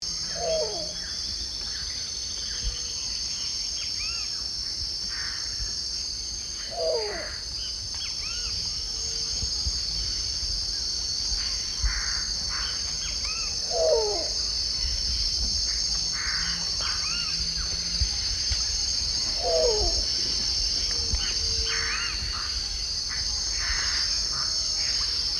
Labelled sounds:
Zigzag Heron (Zebrilus undulatus)
- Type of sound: call
- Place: Fazenda Santa Tereza, Rio Pixaim, Mato Grosso, Brazil
- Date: 2009-05-12 06:27
- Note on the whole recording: calls of adult after playback